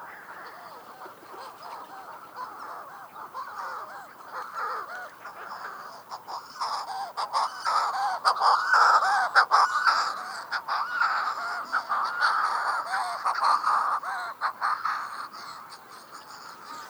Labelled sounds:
Manx Shearwater (Puffinus puffinus)
- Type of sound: Night flight calling